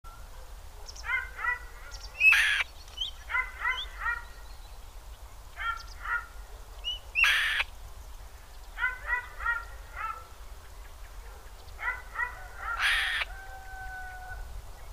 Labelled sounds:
Black-winged Kite (Elanus caeruleus)
- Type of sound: call, flight call
- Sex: female, male
- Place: espartinas, sevilla, andalucía, Spain
- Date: 2017-01-20